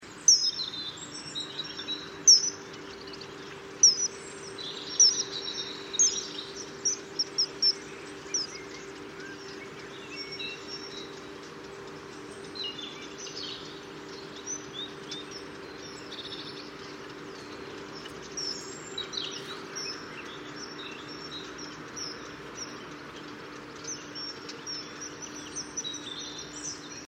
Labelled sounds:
Common Kingfisher (Alcedo atthis)
- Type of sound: flight call
- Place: Esparreguera, riu Llobregat, Catalonia, Spain
- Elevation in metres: 70
- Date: 2017-03-21 18:49